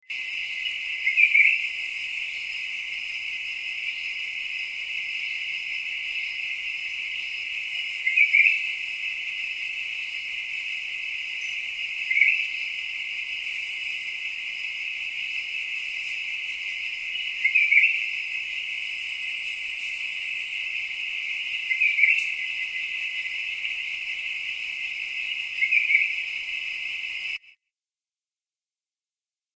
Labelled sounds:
Black-crested Bulbul (Rubigula flaviventris)
- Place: Khao Sok, Thailand
- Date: 2002-12-21